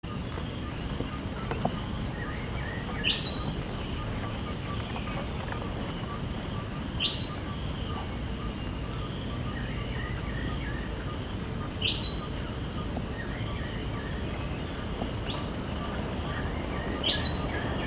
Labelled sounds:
Sombre Greenbul (Andropadus importunus)
- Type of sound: call
- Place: Dududu (near Emahlathini), Ugu District Municipality, KwaZulu-Natal, South Africa
- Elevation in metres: 240
- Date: 2023-12-21 07:00